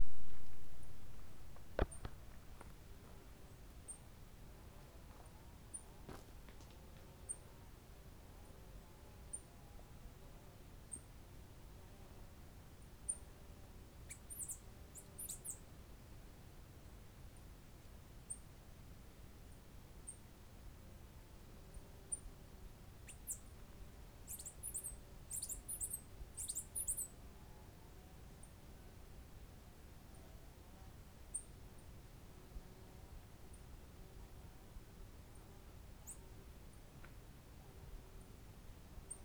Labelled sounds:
Lacrimose Mountain Tanager (Anisognathus lacrymosus)
- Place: Bello, Antioquia, Colombia
- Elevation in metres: 3100
- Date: 2024-02-07 10:30